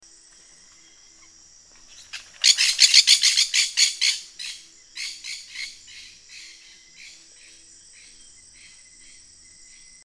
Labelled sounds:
Maroon-tailed Parakeet (Pyrrhura melanura)
- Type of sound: call
- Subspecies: melanura
- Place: Mitu, Vaupes, Colombia
- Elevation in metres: 190
- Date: 2011-06-08 15:00
- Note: calls from a small flock of birds as they flushed